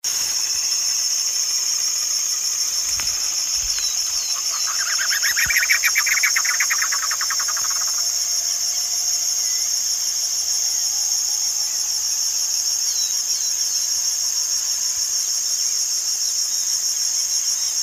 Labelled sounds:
Chotoy Spinetail (Schoeniophylax phryganophilus)
- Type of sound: song
- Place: Sargento Cabral, Chaco, Argentina
- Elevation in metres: 80
- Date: 2016-11-20 17:00